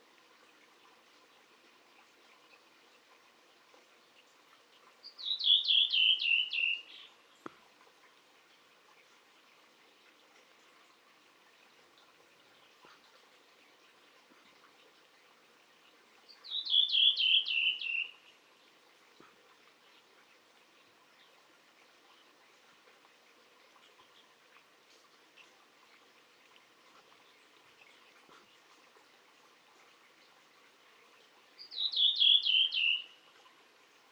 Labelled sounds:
Redwing (Turdus iliacus)
- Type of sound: song